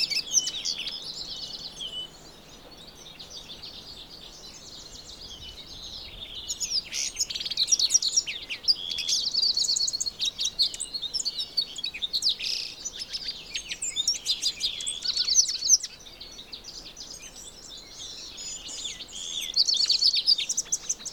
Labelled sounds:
Lawrence's Goldfinch (Spinus lawrencei)
- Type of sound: song